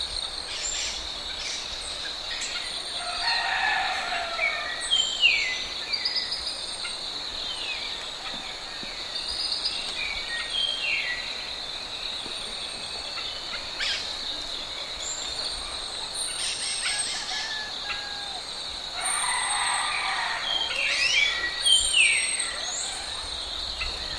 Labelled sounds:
Philippine Bulbul (Hypsipetes philippinus)
- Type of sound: call